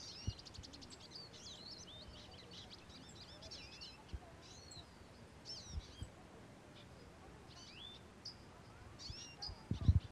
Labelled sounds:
Andean Siskin (Spinus spinescens)
- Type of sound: song